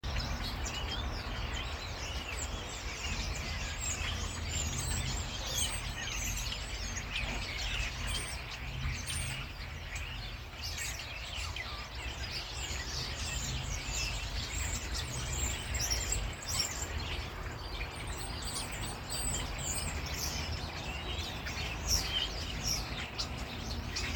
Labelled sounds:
Common Starling (Sturnus vulgaris)
- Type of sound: call, song
- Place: Triesen, Triesen, Liechtenstein
- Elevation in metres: 480
- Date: 2023-10-11 14:00
- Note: Big group (>100 specimens) foraging in urban garden